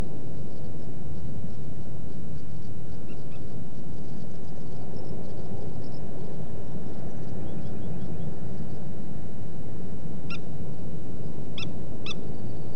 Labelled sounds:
Common Moorhen (Gallinula chloropus)
- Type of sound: nocturnal flight call
- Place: Tacumshane, Wexford, County Wexford, Ireland
- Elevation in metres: 0
- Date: 2022-05-11 02:00